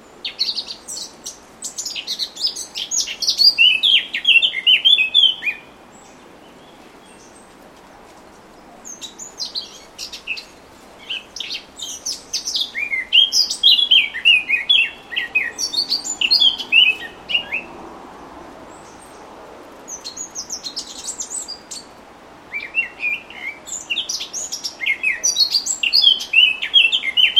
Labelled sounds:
Eurasian Blackcap (Sylvia atricapilla)
- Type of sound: song